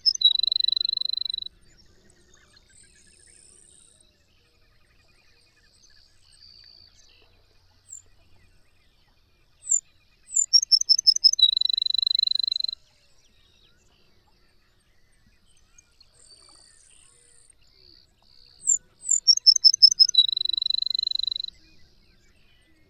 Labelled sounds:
Baird's Sparrow (Centronyx bairdii)
- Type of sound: song